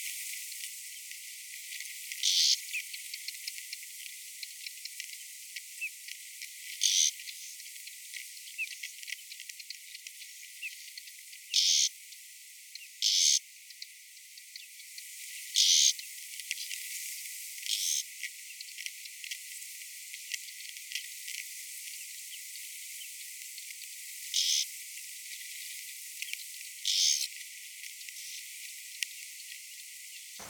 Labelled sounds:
Whinchat (Saxicola rubetra)